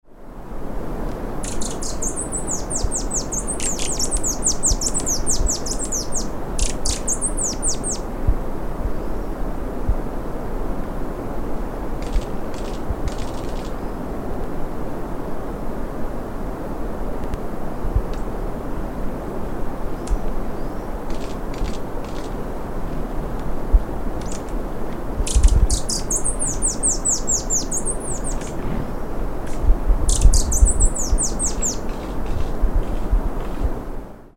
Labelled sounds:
Tyrian Metaltail (Metallura tyrianthina)
- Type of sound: Call?
- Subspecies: smaragdinicollis
- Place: Layamani area, Japumayo Valley, Cusco, Peru
- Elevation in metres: 3000
- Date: 2009-06-13 8:15
- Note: 3 males chasing and perching. One 'silent' interval of 40 s shortened